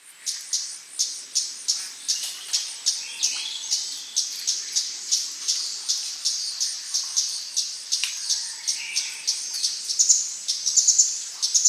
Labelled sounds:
Fire-breasted Flowerpecker (Dicaeum ignipectus)
- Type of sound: call
- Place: near Pha Kluay Mai Campground, Khao Yai National Park, Nakhon Ratchasima, Thailand
- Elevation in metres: 700
- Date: 2016-04-26 08:30